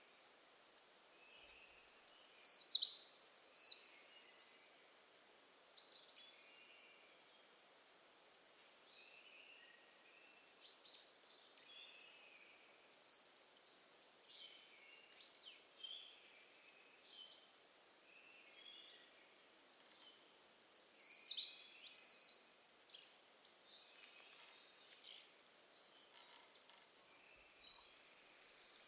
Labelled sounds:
Eurasian Treecreeper (Certhia familiaris)
- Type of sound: song
- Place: Stolowe Mts. National Park, kłodzki, Województwo dolnośląskie, Poland
- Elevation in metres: 700
- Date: 2023-03-15 08:45